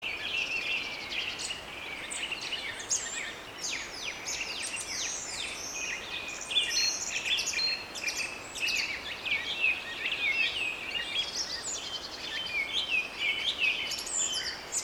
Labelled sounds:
Song Thrush (Turdus philomelos)
- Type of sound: song
- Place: Sym, Astara, Azerbaijan
- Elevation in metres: 500
- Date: 2019-04-15 20:00